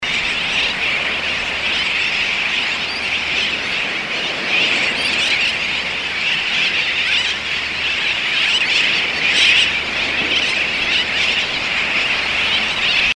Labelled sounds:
Sooty Tern (Onychoprion fuscatus)
- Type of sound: call
- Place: Dry Tortugas National Park, Florida, United States
- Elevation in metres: 0
- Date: 2013-04-10 10:30
- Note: The huge cacophony of the Sooty Tern colony on Bush Key, there were a few Brown Noddys in the mix here but good luck picking them out